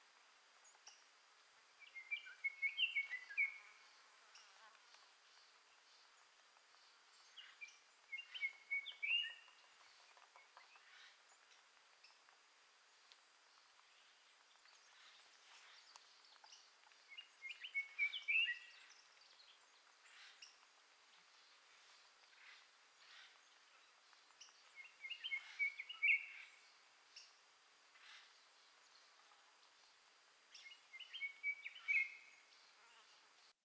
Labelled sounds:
Scott's Oriole (Icterus parisorum)
- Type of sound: song